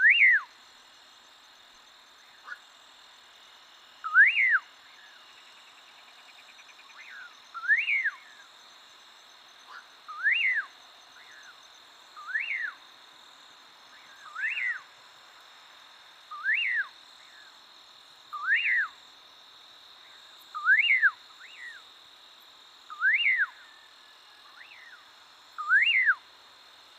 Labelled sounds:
Pauraque (Nyctidromus albicollis)
- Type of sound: song